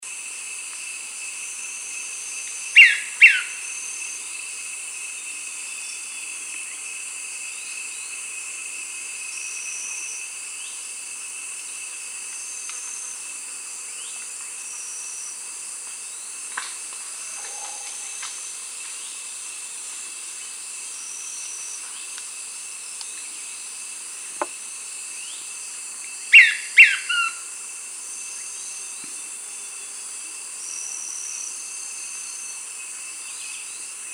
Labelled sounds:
Brownish Twistwing (Cnipodectes subbrunneus)
- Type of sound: Song
- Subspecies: minor
- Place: Reserva Extrativista Alto Juruá. Caipora, Brazil
- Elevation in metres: 225
- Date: 1999-09-19 10:18
- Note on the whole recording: In 'tabocal' (bamboo thicket). After playback